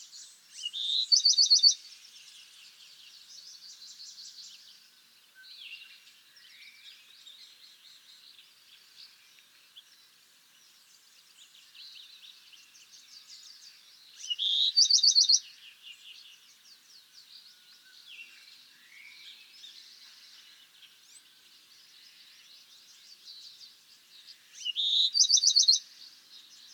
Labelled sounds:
Bewick's Wren (Thryomanes bewickii)
- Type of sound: song
- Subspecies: mexicanus
- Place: San Agustín Etla, San Pablo Etla, Oaxaca, Mexico
- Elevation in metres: 1700
- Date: 2021-06-08 07:30